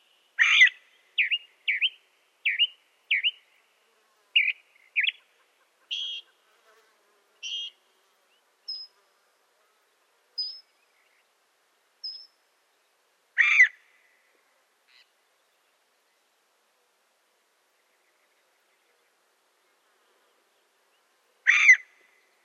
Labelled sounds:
Scaled Quail (Callipepla squamata)